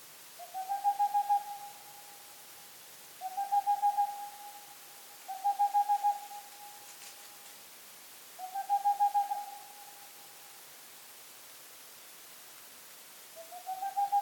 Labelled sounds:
Boreal Owl (Aegolius funereus)
- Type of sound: song